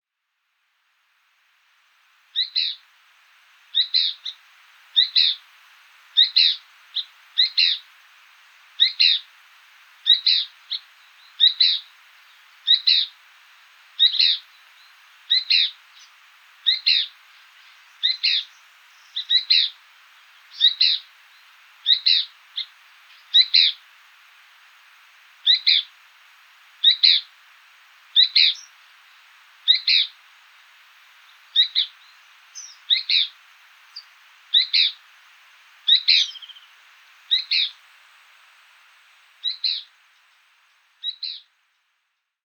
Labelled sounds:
Pale-breasted Spinetail (Synallaxis albescens)
- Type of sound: song
- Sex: male
- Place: Hotel Tinamú Birding Nature Reserve, Colombia
- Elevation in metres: 1200
- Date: 2022-07-09 15:10